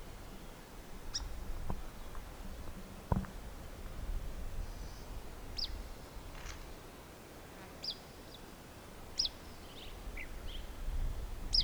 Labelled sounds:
Gurney's Sugarbird (Promerops gurneyi)
- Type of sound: call